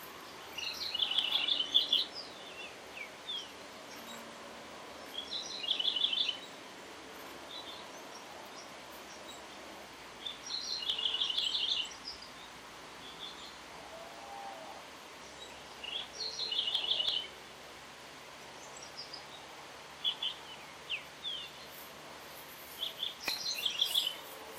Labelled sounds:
House Wren (Troglodytes aedon)
- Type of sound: song
- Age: adult
- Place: Cristianópolis, Fazenda Marco Polo - Goiás, Brazil
- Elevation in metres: 800
- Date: 2022-07-09 7:07